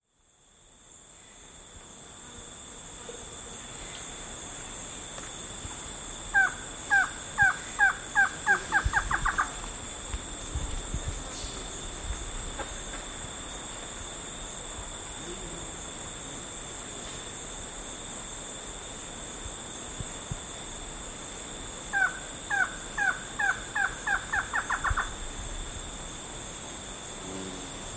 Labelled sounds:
Northern Slaty Antshrike (Thamnophilus punctatus)
- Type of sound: song
- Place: Rio Grande forest reserve, Bolívar, Venezuela
- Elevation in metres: 160
- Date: 2015-02-01 00:00